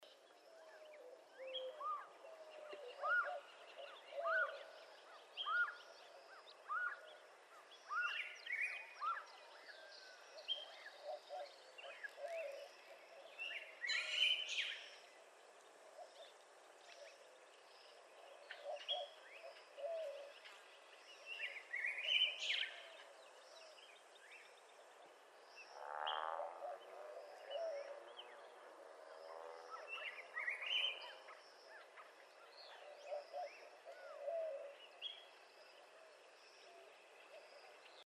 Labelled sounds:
Elegant Quail (Callipepla douglasii)
- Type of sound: call
- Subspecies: douglasii
- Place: Parque La Colorada, Álamos, Sonora, Mexico
- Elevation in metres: 400
- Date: 2018-07-19 19:10